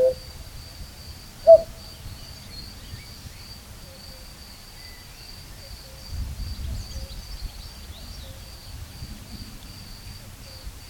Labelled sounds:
Common Cuckoo (Cuculus canorus)
- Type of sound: song